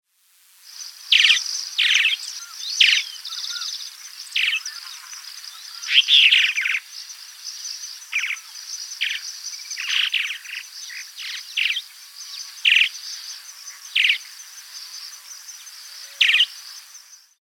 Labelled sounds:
Grey-breasted Martin (Progne chalybea)
- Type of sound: song
- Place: Saladillo, Buenos Aires, Argentina